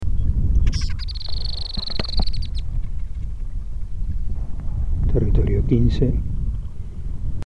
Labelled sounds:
Buff-winged Cinclodes (Cinclodes fuscus)
- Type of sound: Remiges sound, display wing sound
- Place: Reserva 25 de Mayo (El Calafate), Santa Cruz, Argentina
- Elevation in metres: 800
- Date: 2016-12-11 00:00
- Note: López-Lanús (2019) Buff-winged Cinclodes. BLL493/10 (TDA,SI)